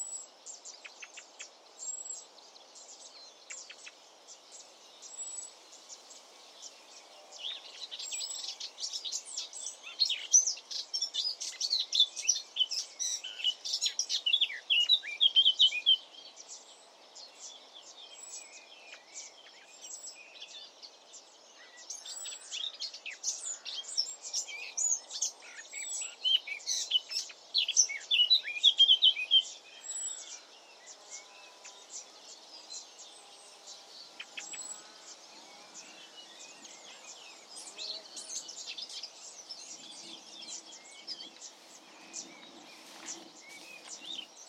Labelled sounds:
Eurasian Blackcap (Sylvia atricapilla)
- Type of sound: song